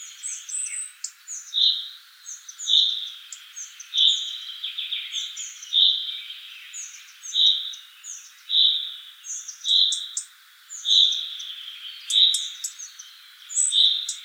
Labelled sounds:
Spotted Flycatcher (Muscicapa striata)